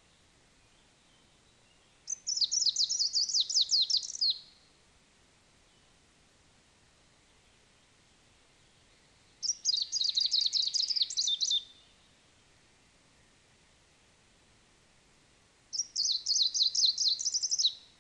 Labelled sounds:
Greenish Warbler (Phylloscopus trochiloides)
- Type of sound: song